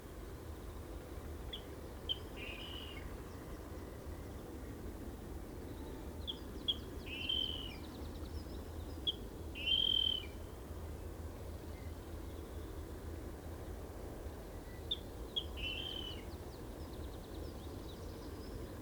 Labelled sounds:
Water Rail (Rallus aquaticus)
- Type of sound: call, song
- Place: City of Leeds (near Methley), West Yorkshire, England, United Kingdom
- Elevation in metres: 10
- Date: 1994-04-02